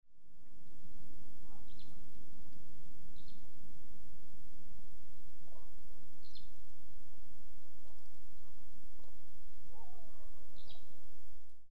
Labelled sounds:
Eurasian Skylark (Alauda arvensis)
- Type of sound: call
- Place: Akcja Siemianowka Bird Ringing Station (near Siemianowka), Podlaskie Voivodeship, Poland
- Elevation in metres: 150
- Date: 2020-10-15 03:30